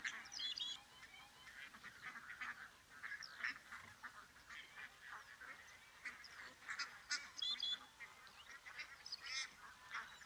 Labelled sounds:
Chinese Grey Shrike (Lanius sphenocercus)
- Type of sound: call
- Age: adult
- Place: Wuxing Farm, Nanchang, Jiangxi, China
- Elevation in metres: 20
- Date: 2023-12-14 09:10